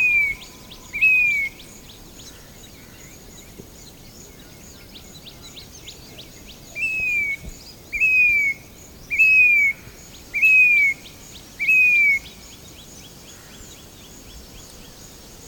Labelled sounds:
Grey-bellied Cuckoo (Cacomantis passerinus)